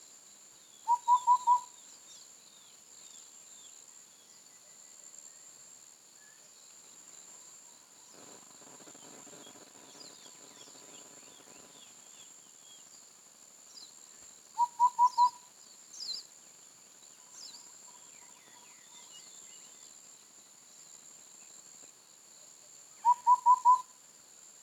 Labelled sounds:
Taiwan Scimitar Babbler (Pomatorhinus musicus)
- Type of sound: song
- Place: Guoxing Township, Nantou County, Taiwan Province, Taiwan
- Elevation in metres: 750
- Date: 2021-12-23 07:30